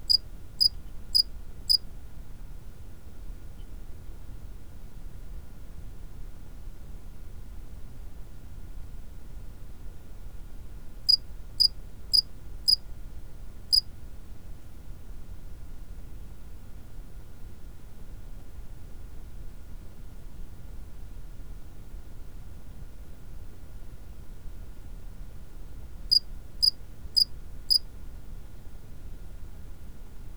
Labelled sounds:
Ectatoderus argentatus
- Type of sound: calling song
- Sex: male
- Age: adult
- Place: Nakhon Ratchasima, Khao Yai, Nam Tok Pakluai Mai (Orchid waterfall), Thailand
- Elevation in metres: 650
- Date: 1995-06-11 23:00
- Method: studio recording
- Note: Filename: 2533mogo.wav; light: dark; tape no.: D32; filter: cut below 500 Hz; letztes m spaeter adult